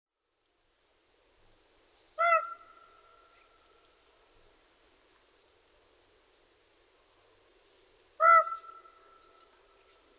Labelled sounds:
Northern Raven (Corvus corax)
- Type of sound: begging call
- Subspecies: corax
- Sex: female
- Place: Gmina Leoncin (near Leoncin), nowodworski, mazowieckie, Poland
- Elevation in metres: 70
- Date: 2016-03-06 16:40
- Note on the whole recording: Female begging for food by the nest in period of laying eggs